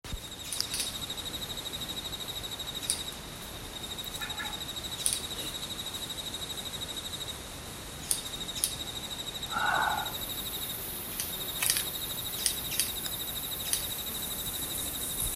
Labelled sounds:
Rufous-bellied Helmetshrike (Prionops rufiventris)
- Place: Bekomi, Lekoko, Haut-Ogooue, Gabon
- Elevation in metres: 650
- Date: 2021-06-04 14:14
- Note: Rufous-bellied Helmetshrike, typical vocalization we here from it nearby